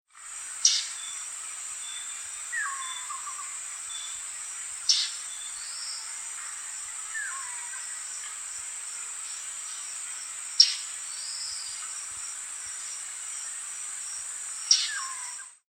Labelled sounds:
Wedge-billed Woodcreeper (Glyphorynchus spirurus)